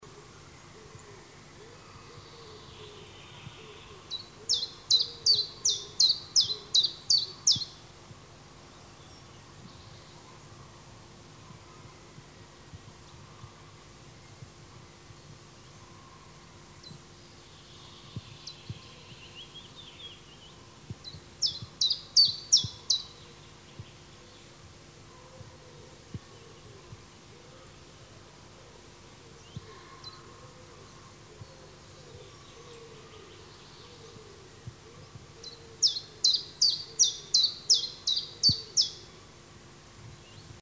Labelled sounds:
Common Chiffchaff (Phylloscopus collybita)
- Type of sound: song
- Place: Samsø, Denmark
- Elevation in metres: 15
- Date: 1983-04-22
- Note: Tape ref. B_592-606